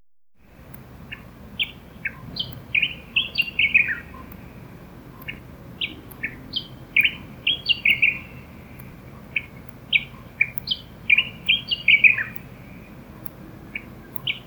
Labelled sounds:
Sakhalin Grasshopper Warbler (Helopsaltes amnicola)
- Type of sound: song
- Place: Park of Culture and Rest. Yuri Gagarin (near Yuzhno-Sakhalinsk), Gorod Yuzhno-Sakhalinsk, Sakhalinskaya oblast', Russian Federation
- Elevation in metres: 70
- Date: 2019-06-20 22:30
- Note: help identify, please